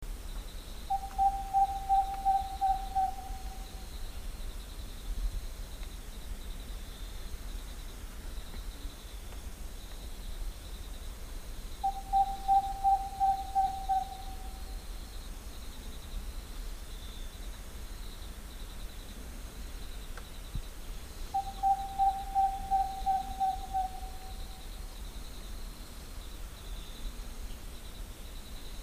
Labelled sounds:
Rainforest Scops Owl (Otus rutilus)
- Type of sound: song
- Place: Toamasina Province; Andasibe-Mantadia National Park, Mantadia, Madagascar
- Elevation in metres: 950
- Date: 2011-11-18